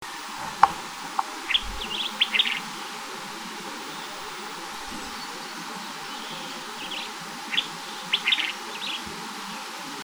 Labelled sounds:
Olivaceous Elaenia (Elaenia mesoleuca)
- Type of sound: song
- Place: São Miguel Arcanjo, São Paulo, Brazil
- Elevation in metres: 800
- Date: 2017-10-28 07:00